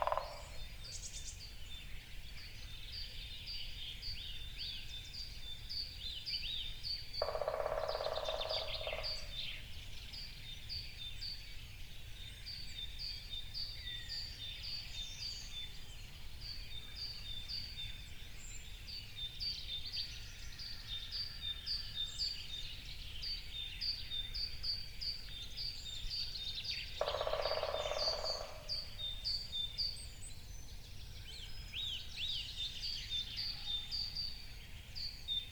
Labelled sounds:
Black Woodpecker (Dryocopus martius)
- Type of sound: drumming